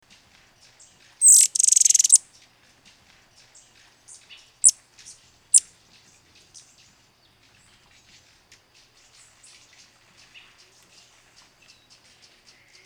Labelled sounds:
Black-backed Thornbill (Ramphomicron dorsale)
- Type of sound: song
- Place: RNA El Dorado, Sierra de Santa Marta, Magdalena, Colombia
- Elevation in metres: 1950
- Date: 2014-01-22 15:50
- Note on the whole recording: response to playback from the same male as in XC165587. While giving these vocalizations the bird was sitting near the top of a 10m high tree right by the lodge building, at perches it returned to repeatedly between feeder visits throughout the day